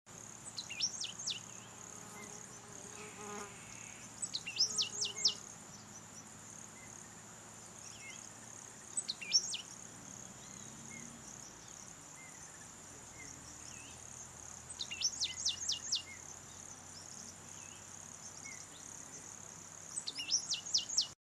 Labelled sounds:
Tocuyo Sparrow (Arremonops tocuyensis)
- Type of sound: song
- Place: Parque Nacional Natural Macuira, Colombia
- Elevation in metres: 300
- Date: 2007-05-12 06:30